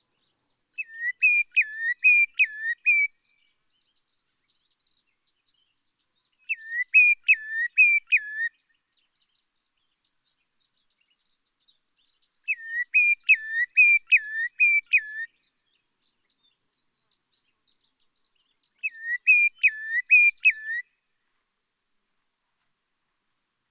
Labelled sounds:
Grey Tit (Melaniparus afer)